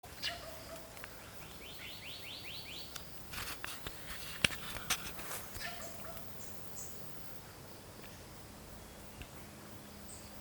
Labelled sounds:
Black-naped Monarch (Hypothymis azurea)
- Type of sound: song
- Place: Puerto Galera, Oriental Mindoro, MIMAROPA, Philippines
- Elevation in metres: 340
- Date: 2016-10-10 07:00